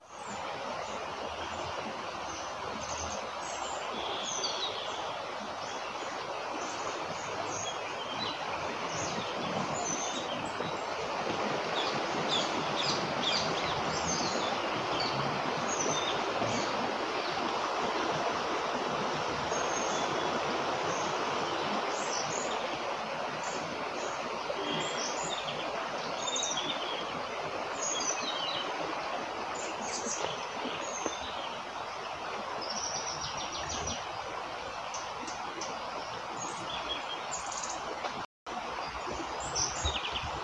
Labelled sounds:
Blue-throated Blue Flycatcher (Cyornis rubeculoides)
- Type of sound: call, song
- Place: Alagarmalai R.F., Madurai, Tamil Nadu, India
- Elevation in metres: 360
- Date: 2021-11-14 16:00